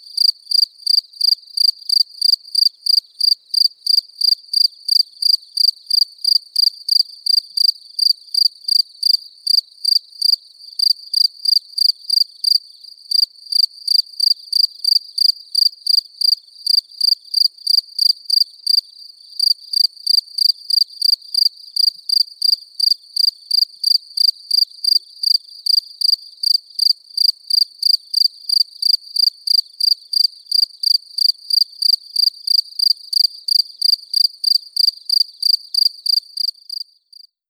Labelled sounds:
Field Cricket (Gryllus campestris)
- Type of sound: calling song